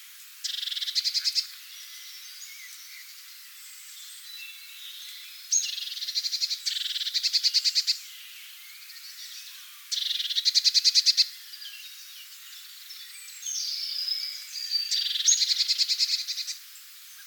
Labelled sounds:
Eurasian Blue Tit (Cyanistes caeruleus)
- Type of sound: call
- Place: Fontaine-le-Comte, Vienne, Nouvelle-Aquitaine, France
- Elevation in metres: 140
- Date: 2020-04-07 18:35